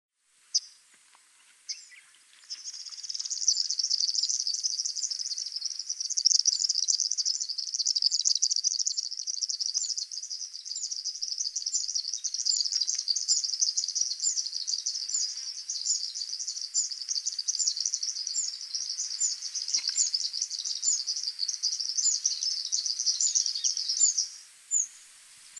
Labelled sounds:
Eastern Double-collared Sunbird (Cinnyris mediocris)